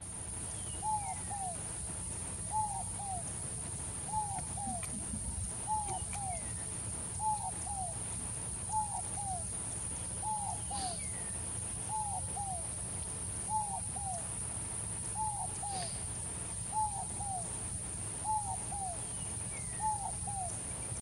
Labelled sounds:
Inca Dove (Columbina inca)
- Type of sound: call
- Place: Kountze, Hardin County, Texas, United States
- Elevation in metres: 30
- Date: 2017-06-24 02:00